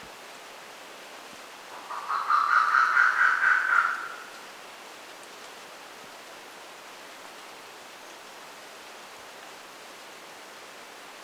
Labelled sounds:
Grey Peacock-Pheasant (Polyplectron bicalcaratum)
- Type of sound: call
- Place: Sessni Camp, Eaglenest, Arunachal Pradesh, India
- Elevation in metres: 1200
- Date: 2017-03-04 13:30
- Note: Open slope with dense vegetation